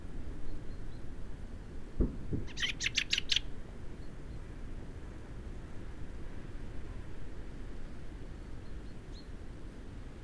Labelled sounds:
Fieldfare (Turdus pilaris)
- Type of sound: call
- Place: Ryedale (near West Lutton), North Yorkshire, England, United Kingdom
- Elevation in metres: 100
- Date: 2013-03-17 07:20